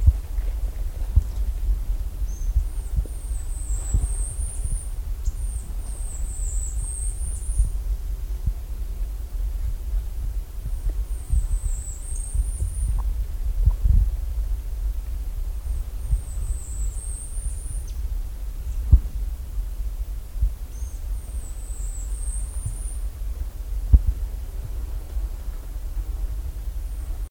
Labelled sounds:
Tanager Finch (Oreothraupis arremonops)
- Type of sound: song